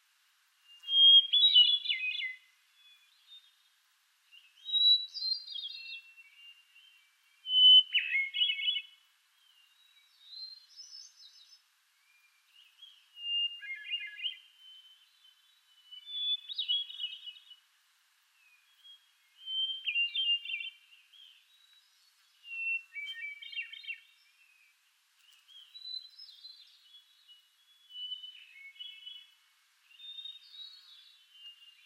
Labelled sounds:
Hermit Thrush (Catharus guttatus)